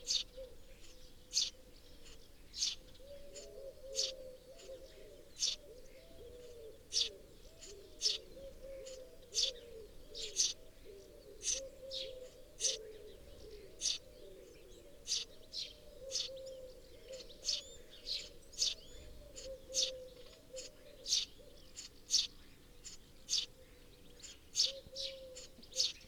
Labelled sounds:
Eurasian Tree Sparrow (Passer montanus)
- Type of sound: call
- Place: Ryedale District (near Helperthorpe), North Yorkshire, England, United Kingdom
- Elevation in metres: 80
- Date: 2015-07-11 06:03